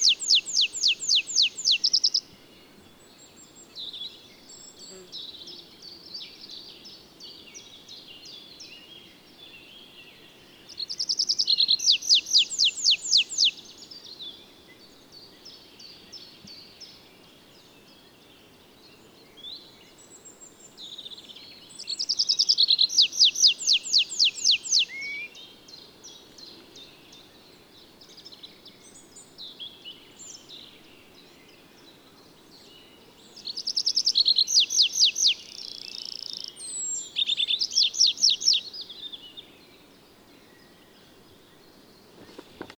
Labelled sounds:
Tree Pipit (Anthus trivialis)
- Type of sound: song